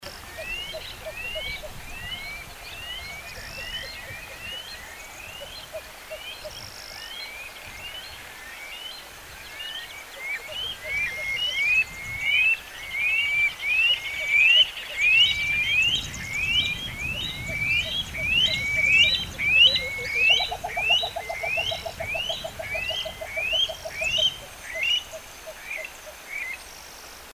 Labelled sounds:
White-throated Rail (Dryolimnas cuvieri)
- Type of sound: call
- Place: Isalo National Park, Isalo, Madagascar
- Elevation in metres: 800
- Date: 2013-11-09 06:00